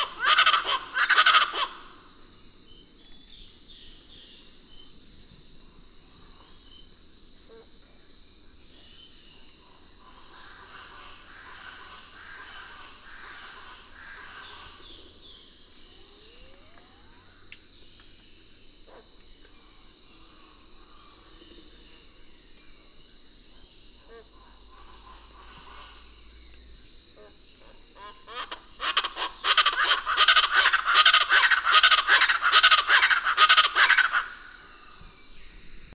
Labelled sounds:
Speckled Chachalaca (Ortalis guttata)
- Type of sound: song